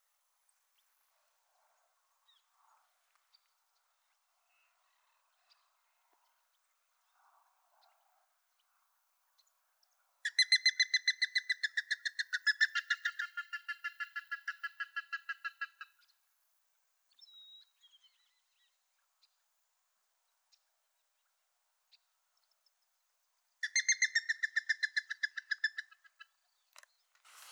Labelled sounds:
Plumbeous Ibis (Theristicus caerulescens)